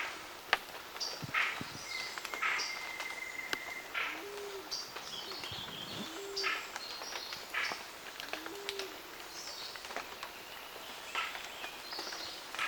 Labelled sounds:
Scaled Pigeon (Patagioenas speciosa)
- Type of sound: song